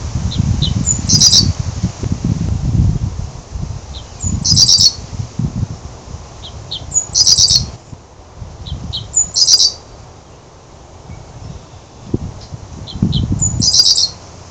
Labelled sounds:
Dickcissel (Spiza americana)
- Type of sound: song
- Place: Moose Hill Farm TTOR, Norfolk County, Massachusetts, United States
- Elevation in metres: 140
- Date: 2014-06-17 09:00